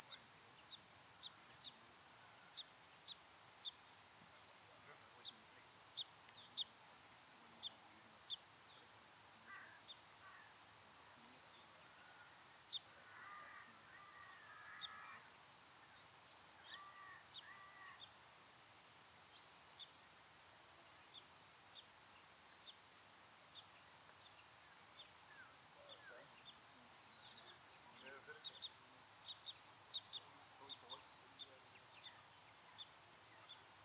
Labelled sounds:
Parrot Crossbill (Loxia pytyopsittacus)
- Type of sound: flight call
- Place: Arrondissement Antwerpen (near Kalmthout), Antwerp, Flanders, Belgium
- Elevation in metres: 20
- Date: 2022-10-23 10:00